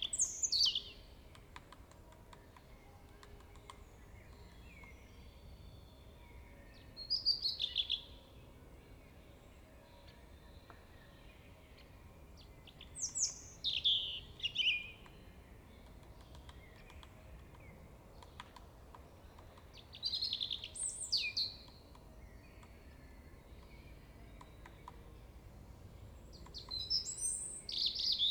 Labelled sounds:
European Robin (Erithacus rubecula)
- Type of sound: song